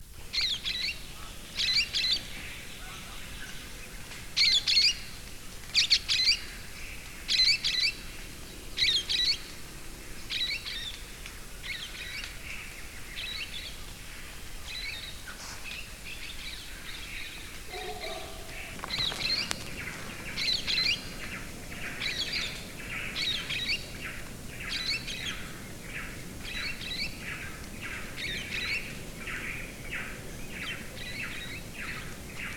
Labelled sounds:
Pileated Parrot (Pionopsitta pileata)
- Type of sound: call
- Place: Itanhaém, Sao Paulo, Brazil
- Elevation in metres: 0
- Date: 2004-08-12 09:00
- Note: ID certainty 80%. (Archiv. tape 335 side B track 22 seq. B)